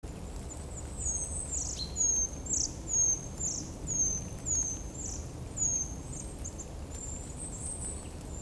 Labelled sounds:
Eurasian Treecreeper (Certhia familiaris)
- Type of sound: song
- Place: Zvenigovsky District, Mari El Republic, Russian Federation
- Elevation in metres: 80
- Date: 2013-09-13 07:30